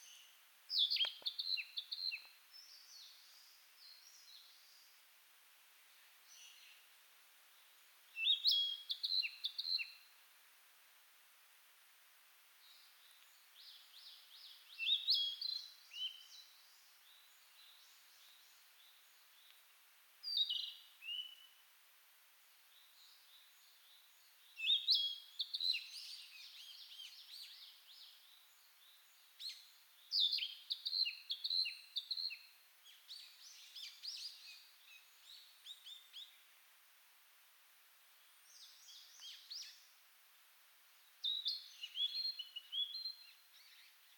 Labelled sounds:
Narcissus Flycatcher (Ficedula narcissina)
- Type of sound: song
- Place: Karuizawa, Kitasaku District, Nagano, Japan
- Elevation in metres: 1000
- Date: 2023-05-31 09:12